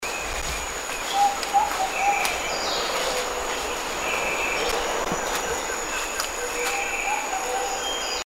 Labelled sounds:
Short-billed Pigeon (Patagioenas nigrirostris)
- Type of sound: song
- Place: Bosque del Rio Tigre Lodge, Osa Peninsula, Costa Rica
- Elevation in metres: 130
- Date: 2014-01-22 10:30